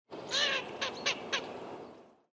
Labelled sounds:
Eurasian Teal (Anas crecca)
- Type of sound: call
- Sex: female
- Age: adult
- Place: Gmina Kleszczów, Powiat bełchatowski, Łódzkie, Poland
- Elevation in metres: 190
- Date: 2020-08-20 06:00